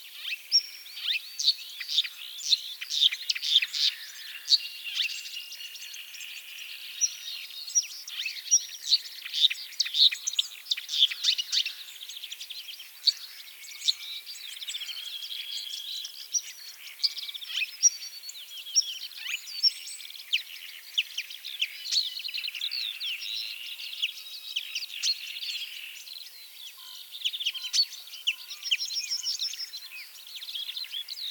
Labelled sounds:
Marsh Warbler (Acrocephalus palustris)
- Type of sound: song